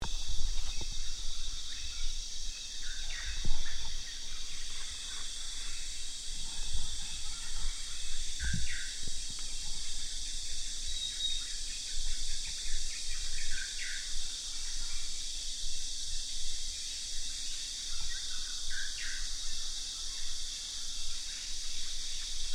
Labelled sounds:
White-bearded Greenbul (Criniger ndussumensis)
- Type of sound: song
- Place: Swamp Camp, PN de los Altos de Nsork, Wele-Nzas, Equatorial Guinea
- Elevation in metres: 550
- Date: 2014-12-15 09:00
- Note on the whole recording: Calling from rainforest adjacent to flooded palm swamp